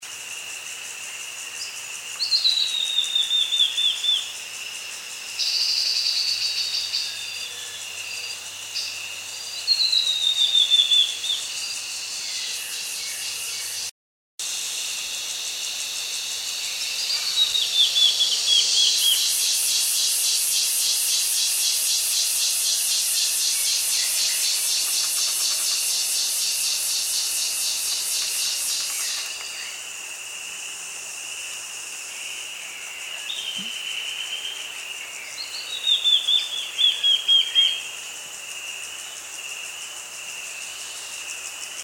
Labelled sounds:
Ceara Woodcreeper (Xiphorhynchus atlanticus)
- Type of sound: song
- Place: Ubajara, CE. IBAMA reserve, Brazil
- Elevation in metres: 900
- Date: 1998-03-12 17:17